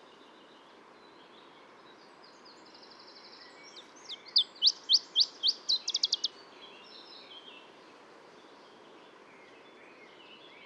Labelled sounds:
Iberian Chiffchaff (Phylloscopus ibericus)
- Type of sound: song